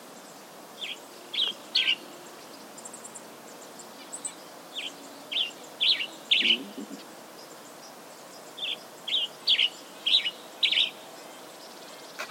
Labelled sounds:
Western Tanager (Piranga ludoviciana)
- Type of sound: song
- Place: Gallatin National Forest (near Gardiner), Park County, Montana, United States
- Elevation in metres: 2500
- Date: 2014-07-29 07:00